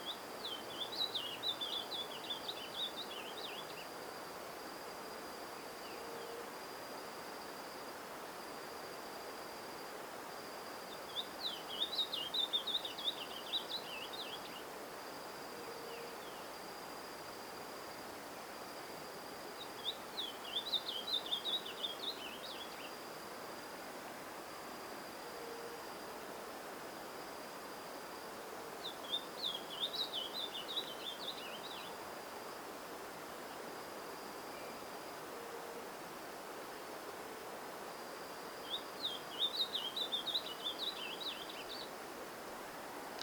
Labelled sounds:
Ultramarine Grosbeak (Cyanoloxia brissonii)
- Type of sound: call